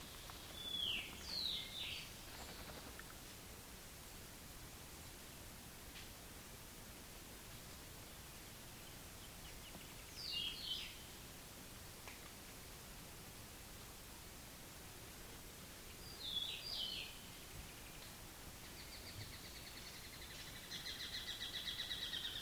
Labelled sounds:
Eastern Meadowlark (Sturnella magna)
- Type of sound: song
- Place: Soatá, Alto Onzaga, Santander, Colombia
- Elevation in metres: 2500
- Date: 2005-10-03 5:43